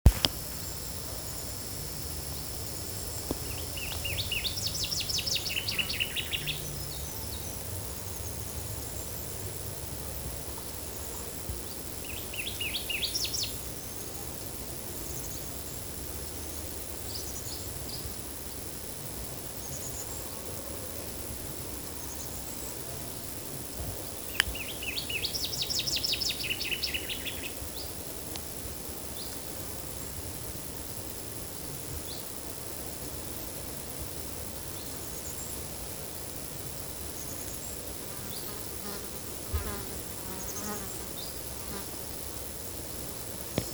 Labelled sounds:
Common Chaffinch (Fringilla coelebs)
- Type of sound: song
- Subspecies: bakeri
- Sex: male
- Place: Gran Canaria (near Tejeda), Las Palmas, Canarias, Spain
- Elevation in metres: 1600
- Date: 2019-05-25 11:00
- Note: Recording not modified. Bird was singing in a pine tree